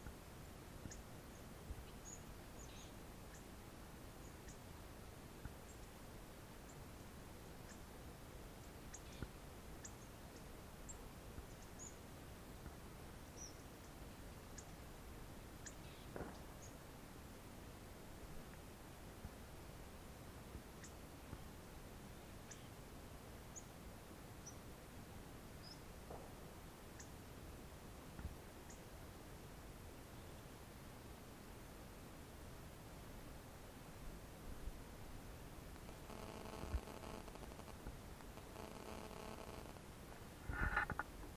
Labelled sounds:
Hawfinch (Coccothraustes coccothraustes)
- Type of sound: call